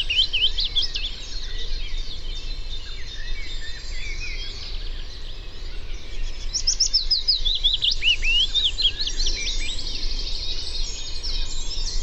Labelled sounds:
Willow Warbler (Phylloscopus trochilus)
- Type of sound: song